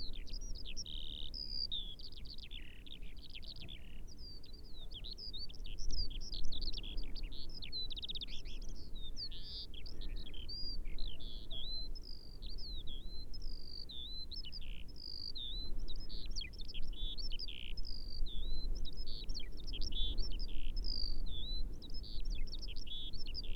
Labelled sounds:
Eurasian Skylark (Alauda arvensis)
- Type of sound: song